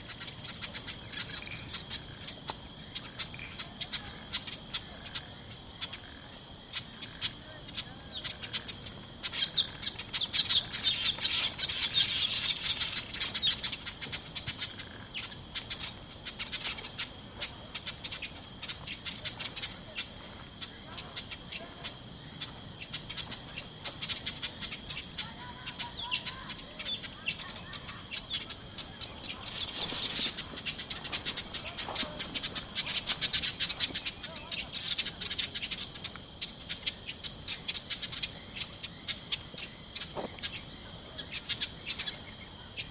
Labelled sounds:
Village Weaver (Ploceus cucullatus)
- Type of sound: call